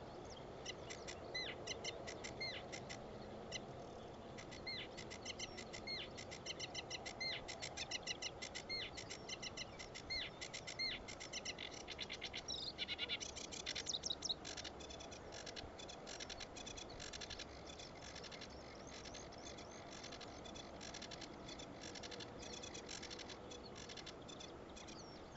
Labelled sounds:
Sedge Warbler (Acrocephalus schoenobaenus)
- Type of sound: song